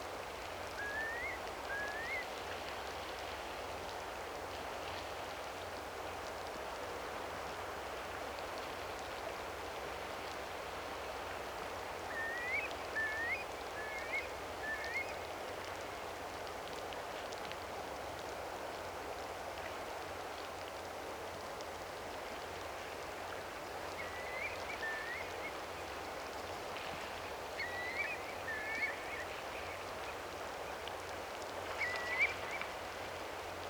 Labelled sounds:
Eurasian Curlew (Numenius arquata)
- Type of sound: nocturnal flight call
- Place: Île-de-Sein, Finistère, Bretagne, France
- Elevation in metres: 0
- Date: 2020-09-01 01:00